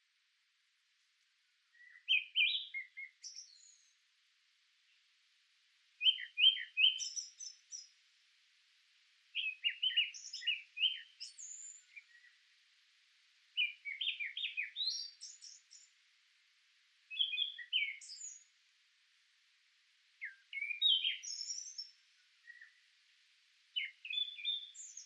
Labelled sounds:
Japanese Thrush (Turdus cardis)
- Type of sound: song